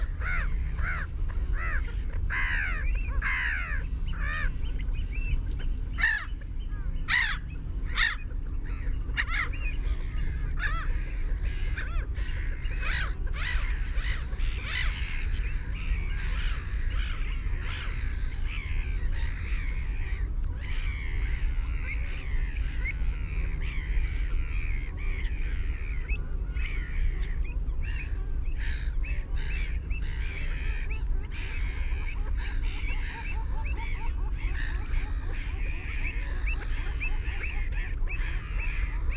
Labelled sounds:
Black-headed Gull (Chroicocephalus ridibundus)
- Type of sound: call
- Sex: female, male
- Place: Suffolk Coastal District (near Gedgrave), Suffolk, England, United Kingdom
- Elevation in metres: 0
- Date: 2000-04-23 05:45
- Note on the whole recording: Black-headed gull calls soundscape ... not filtered ... parabolic